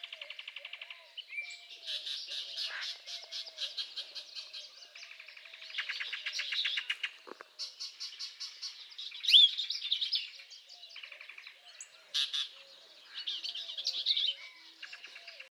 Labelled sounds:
Yellow-breasted Chat (Icteria virens)
- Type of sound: dawn song